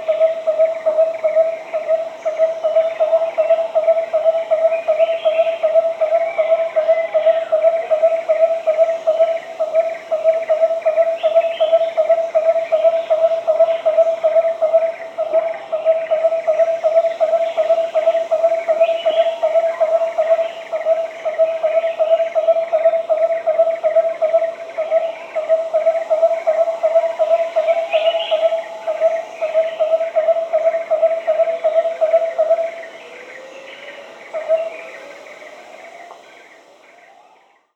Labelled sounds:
Golden-whiskered Barbet (Psilopogon chrysopogon)